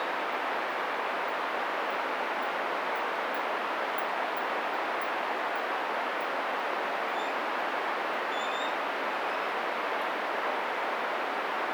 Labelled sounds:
Harris's Hawk (Parabuteo unicinctus)